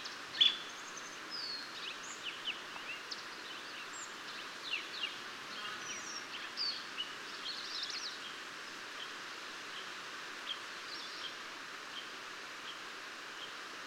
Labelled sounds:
Lesser Honeyguide (Indicator minor)
- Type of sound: song